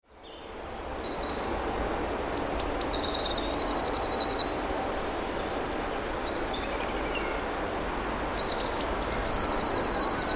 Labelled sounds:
Eurasian Blue Tit (Cyanistes caeruleus)
- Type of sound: song
- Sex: male
- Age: adult
- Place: Brañas de Laíño, Dodro, A Coruña, Galicia, Spain
- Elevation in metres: 0
- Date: 2021-02-12 13:00
- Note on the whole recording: Normalize -3db, High pass filter 300 Hz